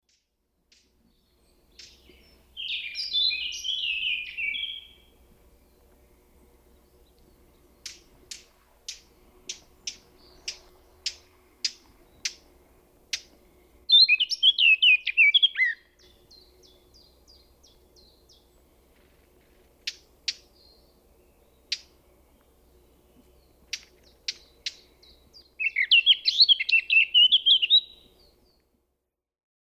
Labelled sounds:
Eurasian Blackcap (Sylvia atricapilla)
- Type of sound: song
- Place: Sør-Odal, Hedmark, Norway
- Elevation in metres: 150
- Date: 2014-05-04 12:30